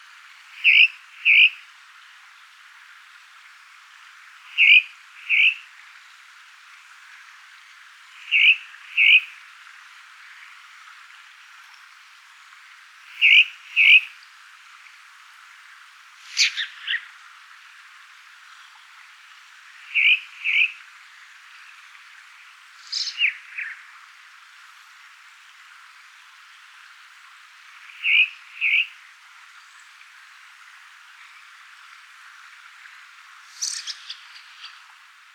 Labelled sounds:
Ring Ouzel (Turdus torquatus)
- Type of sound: Song
- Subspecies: alpestris
- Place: Kreuzeck, Garmisch-Patenkirchen, Bayern., Germany
- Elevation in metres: 1700
- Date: 2010-06-06